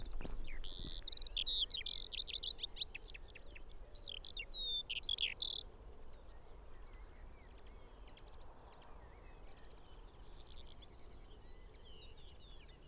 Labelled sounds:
Eurasian Skylark (Alauda arvensis)
- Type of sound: song
- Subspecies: arvensis
- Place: Ryedale District (near West Lutton), North Yorkshire, England, United Kingdom
- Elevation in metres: 90
- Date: 2022-05-12 06:28